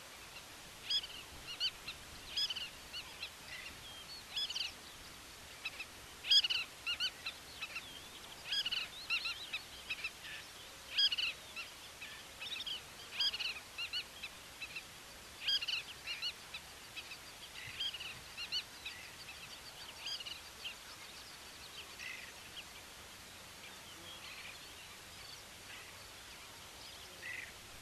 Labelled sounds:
Collared Pratincole (Glareola pratincola)